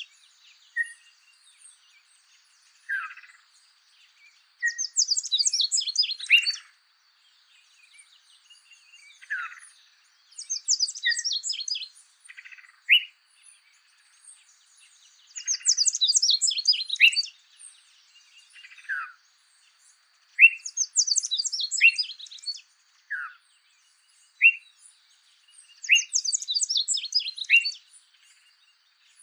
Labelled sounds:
Black-striped Sparrow (Arremonops conirostris)
- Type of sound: song
- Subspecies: striaticeps
- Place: Pichincha: Mindo 1275 m, Ecuador
- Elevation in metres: 1300
- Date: 2023-03-31 06:00